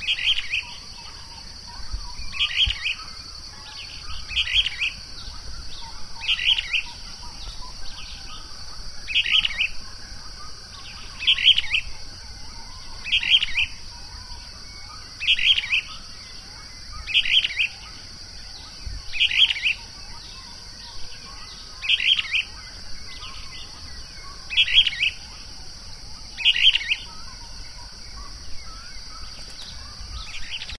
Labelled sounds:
Large Elaenia (Elaenia spectabilis)
- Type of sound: Song